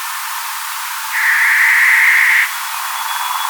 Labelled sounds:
Western Barn Owl (Tyto alba)
- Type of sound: call
- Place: Amersfoort, Amersfoort, Utrecht, Netherlands
- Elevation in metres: 10
- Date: 2017-04-27 22:05